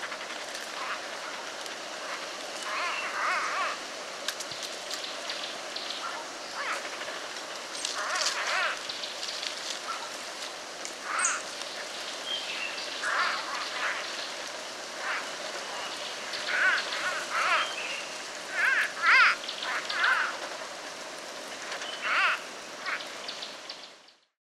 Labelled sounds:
Splendid Starling (Lamprotornis splendidus)
- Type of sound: call